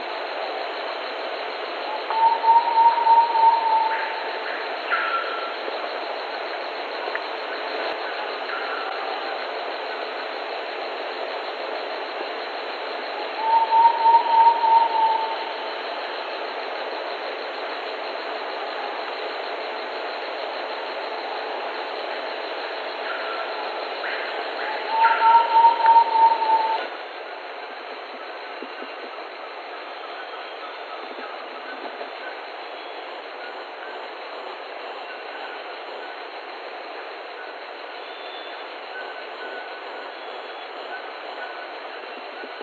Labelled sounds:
Thrush-like Antpitta (Myrmothera campanisona)
- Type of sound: song